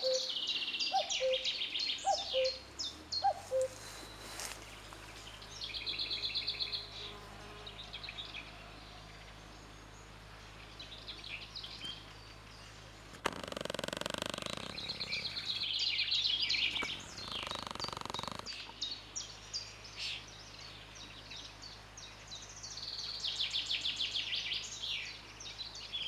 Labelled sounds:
Common Cuckoo (Cuculus canorus)
- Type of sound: song